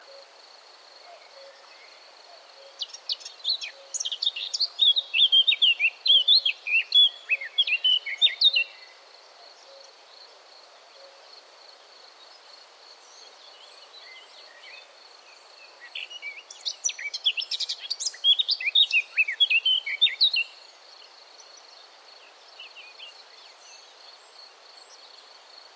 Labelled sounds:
Eurasian Blackcap (Sylvia atricapilla)
- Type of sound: song
- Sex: male
- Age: adult
- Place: Saint-Sauvant, Vienne, Nouvelle-Aquitaine, France
- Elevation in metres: 150
- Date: 2020-05-22 10:00
- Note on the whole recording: Same place, same bird as XC607457